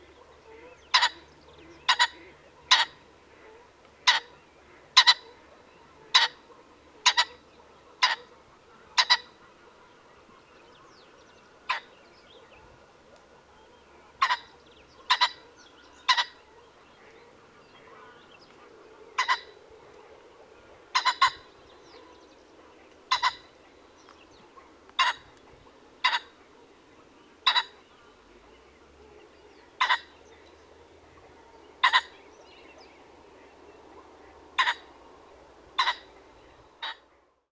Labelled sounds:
Common Pheasant (Phasianus colchicus)
- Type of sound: call